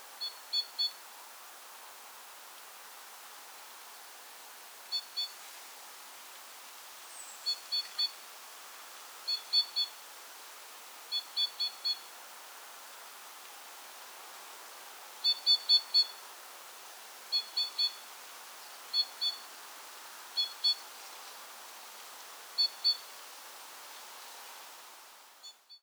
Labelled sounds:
Two-barred Crossbill (Loxia leucoptera)
- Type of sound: call